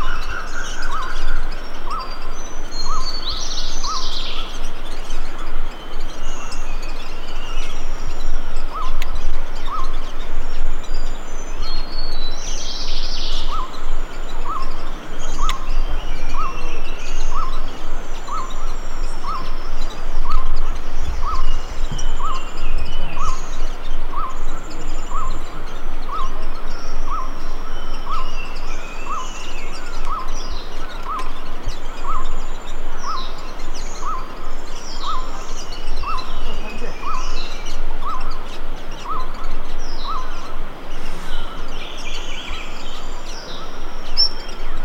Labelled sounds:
White-naped Yuhina (Yuhina bakeri)
- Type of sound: call